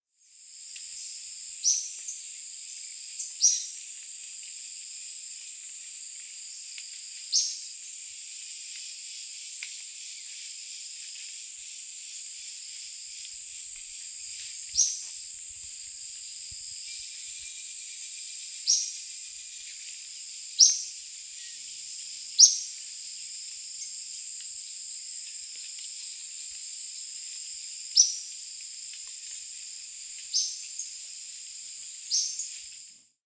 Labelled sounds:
Plain Xenops (Xenops minutus)
- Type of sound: call
- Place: Manu Amazonia Lodge, Cuzco, Peru
- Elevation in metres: 200
- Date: 2009-07-21 10:00
- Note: ID certainty 70%. (Archiv. tape 542 side A track 86 seq. B)